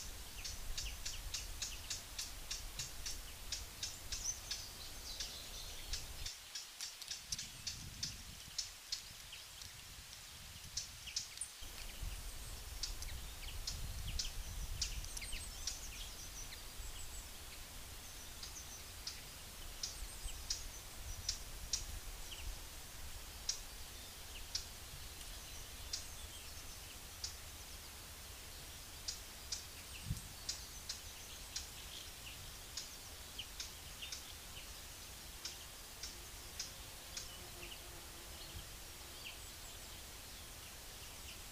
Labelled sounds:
Eurasian Blackcap (Sylvia atricapilla)
- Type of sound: call